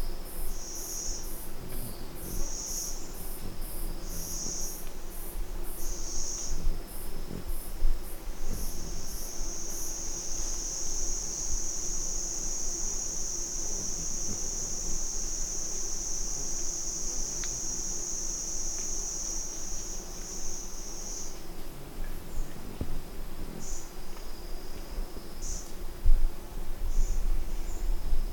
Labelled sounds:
Rufous-vented Whitetip (Urosticte ruficrissa)
- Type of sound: humming (wing beats)